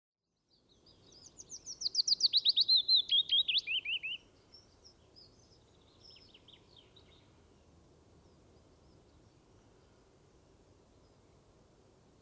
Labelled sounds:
Willow Warbler (Phylloscopus trochilus)
- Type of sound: song
- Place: Nes, Ringsaker, County of Hedmark, Norway
- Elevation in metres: 260
- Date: 2018-05-10 10:10